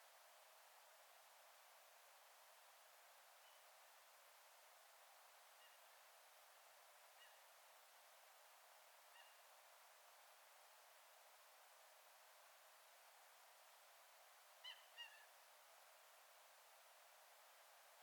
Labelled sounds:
Eurasian Coot (Fulica atra)
- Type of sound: nocturnal flight call
- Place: Great Britain (near Nafferton), East Riding of Yorkshire, England, United Kingdom
- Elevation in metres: 10
- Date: 2021-03-22 00:14
- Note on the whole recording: Close coot pass